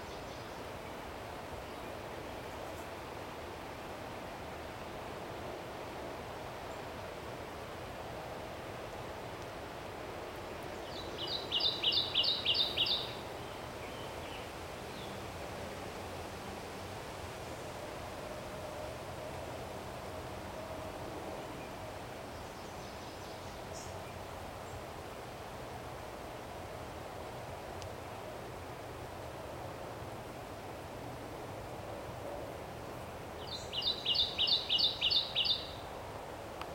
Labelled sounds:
Kentucky Warbler (Geothlypis formosa)
- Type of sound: song